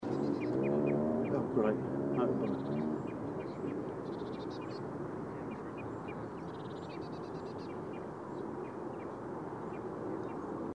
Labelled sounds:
Red Crossbill (Loxia curvirostra)
- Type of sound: call
- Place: Waverley District (near Thursley), Surrey, England, United Kingdom
- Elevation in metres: 60
- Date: 2017-02-19 09:30